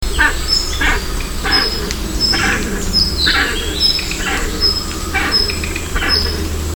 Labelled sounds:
Brown Eared Pheasant (Crossoptilon mantchuricum)
- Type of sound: call
- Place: Xialongmen National Forest Reserve, Beijing, China